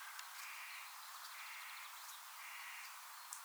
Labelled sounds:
Spotted Nutcracker (Nucifraga caryocatactes)
- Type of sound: call
- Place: Bois des Ayes, France
- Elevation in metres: 2000
- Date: 2023-06-23 19:30